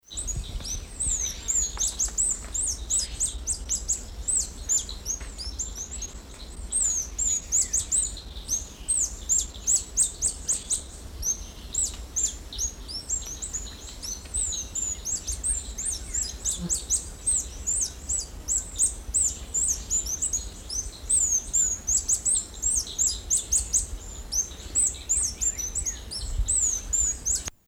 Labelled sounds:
Reddish Hermit (Phaethornis ruber)
- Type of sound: song
- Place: Ubatuba, SP. Folha Seca, Brazil
- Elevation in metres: 10
- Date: 1996-09-15 09:00